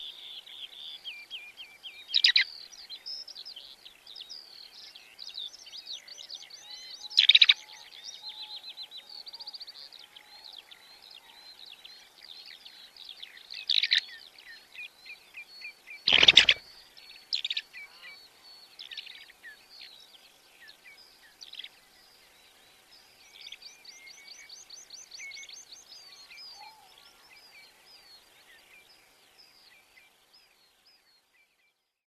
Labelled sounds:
Eurasian Skylark (Alauda arvensis)